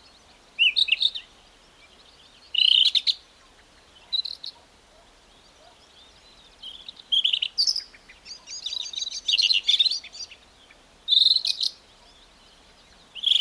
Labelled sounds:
Rufous-tailed Scrub Robin (Cercotrichas galactotes)
- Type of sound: song